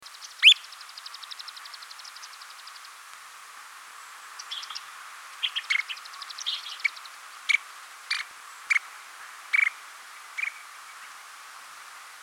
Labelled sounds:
White-fronted Plover (Charadrius marginatus)
- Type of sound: call
- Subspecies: arenaceus
- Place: Overberg DC, Overberg District Municipality, Western Cape, South Africa
- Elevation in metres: 10
- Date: 2019-11-18 12:51